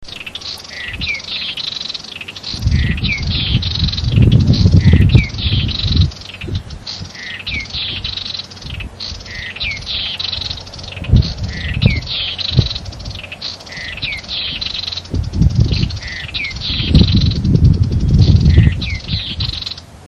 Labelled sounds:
Apolinar's Wren (Cistothorus apolinari)
- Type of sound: song
- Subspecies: apolinari
- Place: Laguna de Fúquene, Cundinamarca, Colombia
- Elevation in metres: 2543
- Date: 2006-08-20 12:31